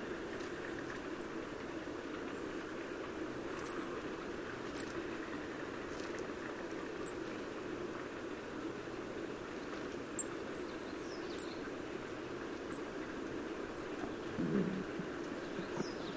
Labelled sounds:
Goldcrest (Regulus regulus)
- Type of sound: call